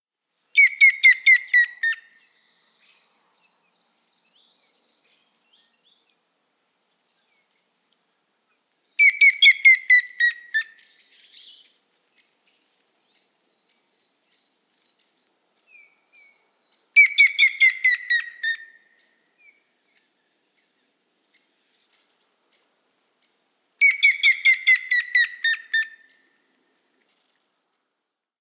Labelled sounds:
Grey-headed Woodpecker (Picus canus)
- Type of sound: song
- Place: Baggböle, Umeå, Västerbottens län, Sweden
- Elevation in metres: 10
- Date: 2022-02-20 08:00